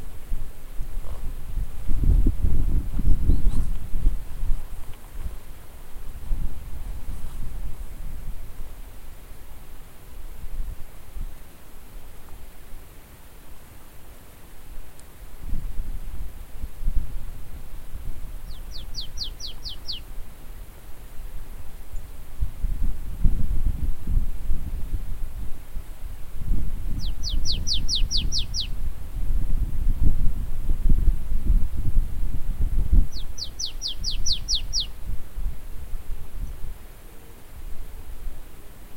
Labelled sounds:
Marsh Tit (Poecile palustris)
- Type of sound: song